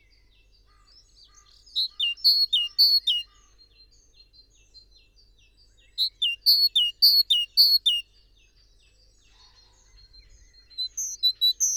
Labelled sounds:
Great Tit (Parus major)